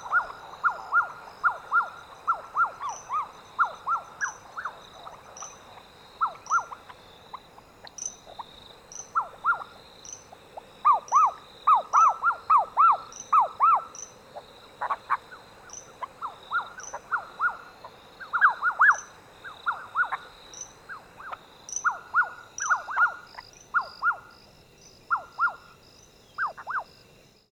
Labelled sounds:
Freckled Nightjar (Caprimulgus tristigma)